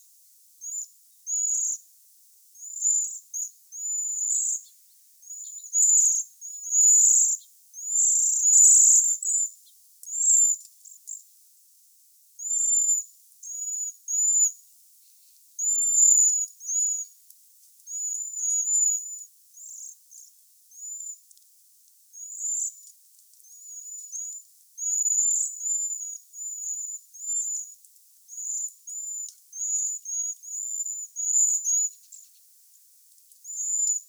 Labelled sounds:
Cedar Waxwing (Bombycilla cedrorum)